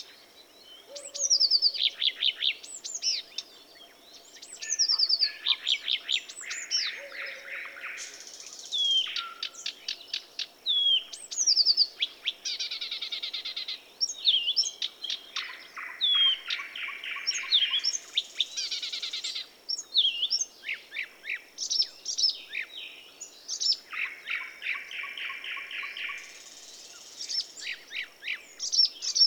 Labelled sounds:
Blyth's Reed Warbler (Acrocephalus dumetorum)